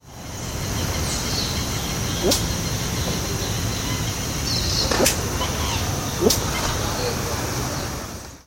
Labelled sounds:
Black Vulture (Coragyps atratus)
- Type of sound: call
- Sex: female, male
- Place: Ibirapuera Park, São Paulo city, São Paulo State, Brazil
- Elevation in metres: 750
- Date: 2014-03-02 08:00
- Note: A rare record. 3 sounds ( interaction calls) from two birds on the ground near the lake